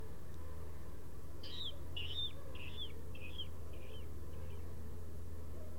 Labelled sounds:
Water Rail (Rallus aquaticus)
- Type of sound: flight call, nocturnal flight call
- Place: Great Britain (near Hunmanby), North Yorkshire, England, United Kingdom
- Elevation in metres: 60
- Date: 2020-06-17 23:49